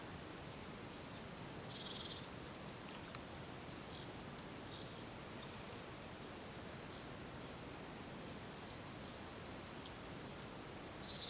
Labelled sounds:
Grey Wagtail (Motacilla cinerea)
- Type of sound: call
- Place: Santo Estêvão, Tavira, Faro, Portugal
- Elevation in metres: 10
- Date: 2019-06-21 09:49